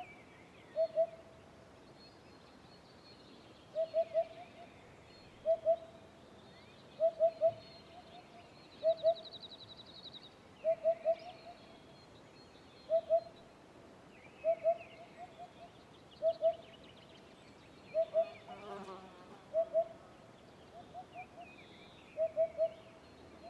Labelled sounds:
Eurasian Hoopoe (Upupa epops)
- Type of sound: song